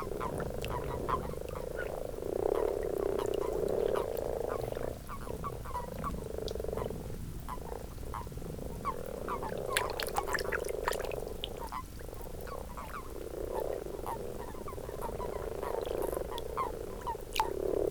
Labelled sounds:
Common Frog (Rana temporaria)
- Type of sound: advertisement call